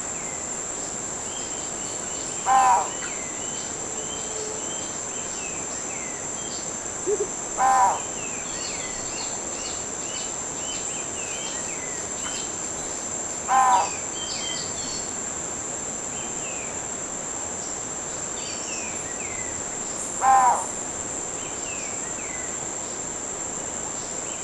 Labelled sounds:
Broad-billed Motmot (Electron platyrhynchum)
- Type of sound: song